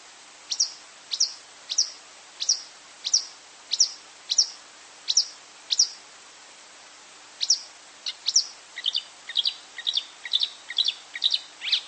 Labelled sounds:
Marsh Warbler (Acrocephalus palustris)
- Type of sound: song